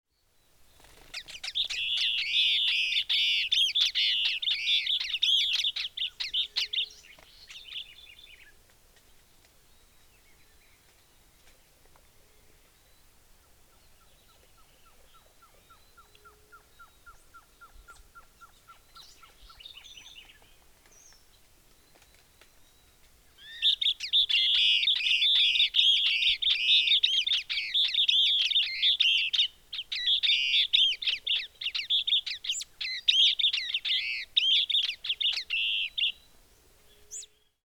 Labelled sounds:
Yellow-bellied Elaenia (Elaenia flavogaster)
- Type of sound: duet, song
- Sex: female, male
- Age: adult
- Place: Lençóis, State of Bahia, Brazil
- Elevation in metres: 340
- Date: 2020-07-22 07:00